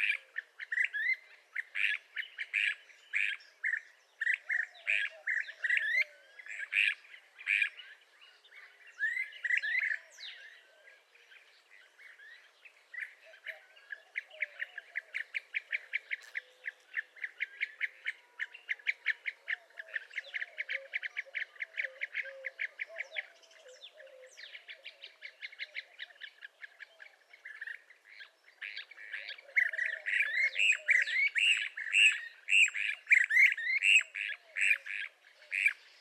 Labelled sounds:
Brown-crested Flycatcher (Myiarchus tyrannulus)
- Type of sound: call